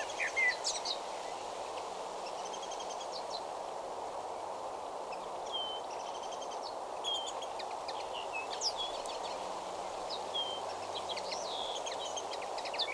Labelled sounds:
Common Linnet (Linaria cannabina)
- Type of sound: song